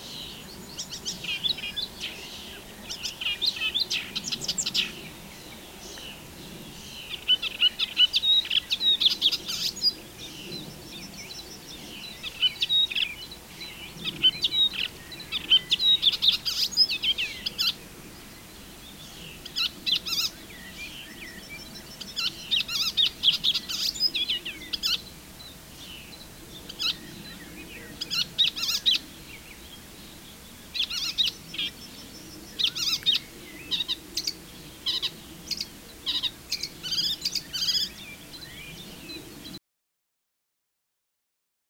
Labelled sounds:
Icterine Warbler (Hippolais icterina)
- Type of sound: song